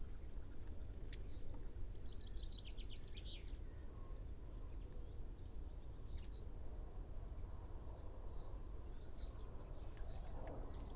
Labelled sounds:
Long-tailed Tit (Aegithalos caudatus)
- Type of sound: call
- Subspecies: rosaceus
- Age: adult
- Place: Ryedale District (near West Lutton), North Yorkshire, England, United Kingdom
- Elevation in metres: 100
- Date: 2021-04-06 06:53
- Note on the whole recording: Long-tailed tit call ... dpa 4060s in parabolic to MixPre3 ... not edited ... background noise ... recorded close to nest site